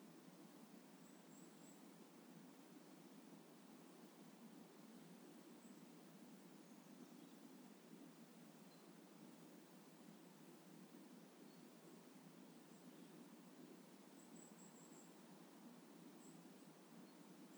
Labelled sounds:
Goldcrest (Regulus regulus)
- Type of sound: call
- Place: Bobingen / Schwettinger -in Bayern, Germany
- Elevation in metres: 516
- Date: 2020-11-01